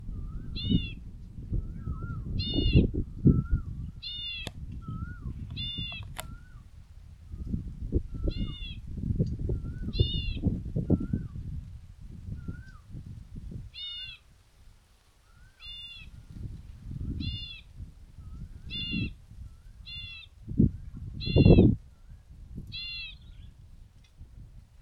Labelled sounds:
Yellow-bellied Prinia (Prinia flaviventris)
- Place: eBird hotspot: Bang Khaem Fish Ponds, Nakhon Pathom, Thailand
- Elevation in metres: 0
- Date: 2022-01-02 17:30